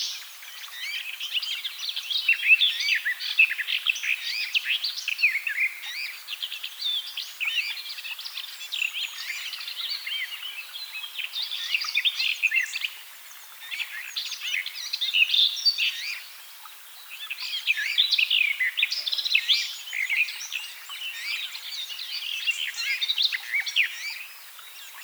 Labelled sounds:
Garden Warbler (Sylvia borin)
- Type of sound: song